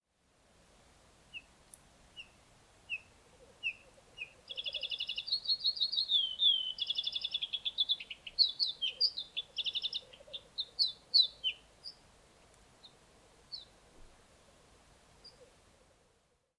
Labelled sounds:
Ortolan Bunting (Emberiza hortulana)
- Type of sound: song, subsong
- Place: Hössjö, Umeå, Västerbottens län, Sweden
- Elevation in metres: 80
- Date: 2020-05-22 06:00